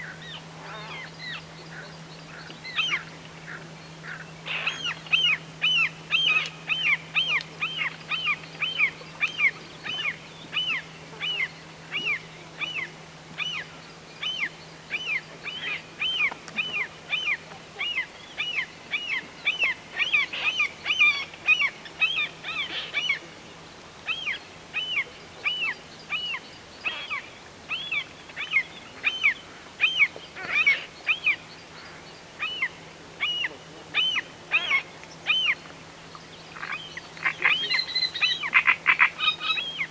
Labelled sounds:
Common Gull (Larus canus)